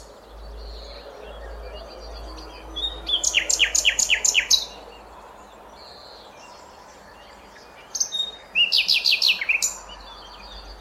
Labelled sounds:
Common Nightingale (Luscinia megarhynchos)
- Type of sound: song